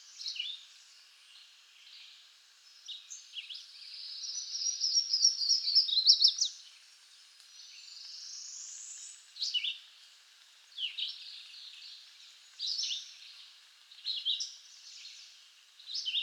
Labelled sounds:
Yellow-throated Warbler (Setophaga dominica)
- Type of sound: song